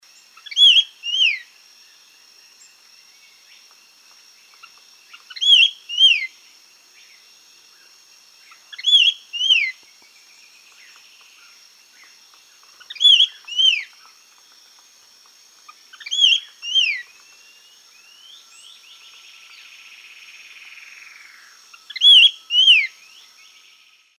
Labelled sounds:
Ringed Antpipit (Corythopis torquatus)
- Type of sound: Song
- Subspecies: torquatus
- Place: Reserva Extrativista Alto Juruá. Pedra Pintada, Brazil
- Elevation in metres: 230
- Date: 1999-09-16 11:45